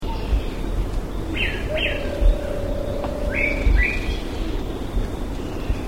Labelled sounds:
Versicolored Barbet (Eubucco versicolor)
- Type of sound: song
- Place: Miguelito, Cochabamba, Bolivia
- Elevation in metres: 1400
- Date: 1992-09-09
- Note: Inside secondary forest